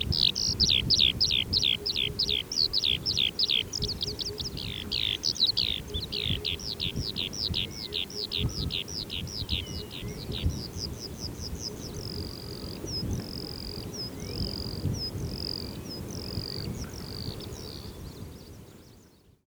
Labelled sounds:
Oriental Skylark (Alauda gulgula)
- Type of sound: song